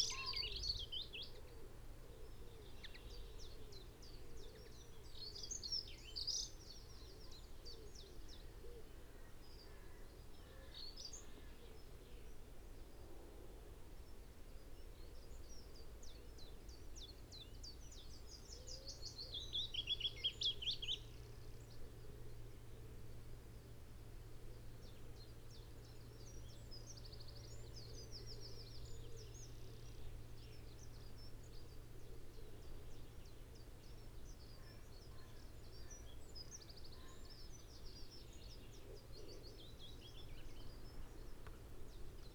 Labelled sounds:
Dunnock (Prunella modularis)
- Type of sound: song